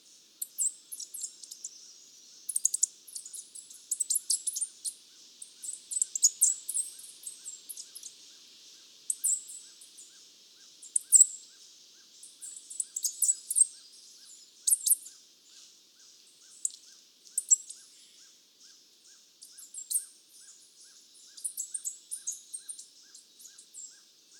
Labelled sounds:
Black-cheeked Warbler (Basileuterus melanogenys)
- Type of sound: song